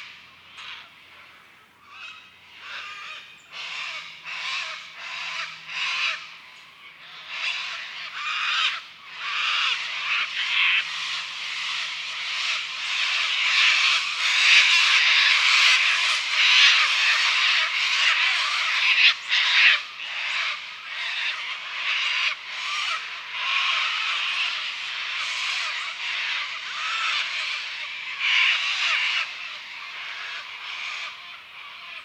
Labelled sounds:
Sulphur-crested Cockatoo (Cacatua galerita)